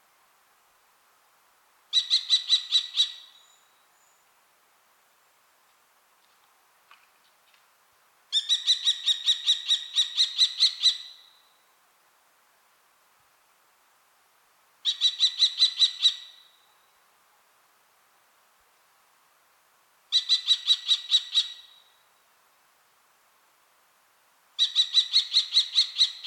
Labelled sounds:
Common Kestrel (Falco tinnunculus)
- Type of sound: alarm call
- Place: Stolowe Mts. NP, Gmina Szczytna (near Kudowa-Zdrój), kłodzki, Województwo dolnośląskie, Poland
- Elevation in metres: 750
- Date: 2019-07-31 10:00